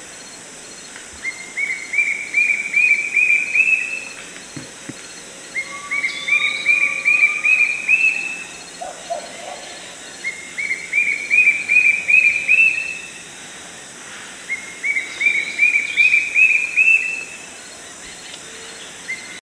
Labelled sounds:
Bright-rumped Attila (Attila spadiceus)
- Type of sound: canto